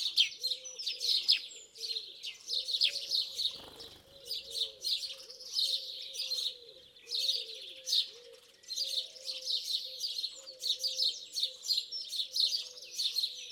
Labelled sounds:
Eurasian Tree Sparrow (Passer montanus)
- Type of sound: call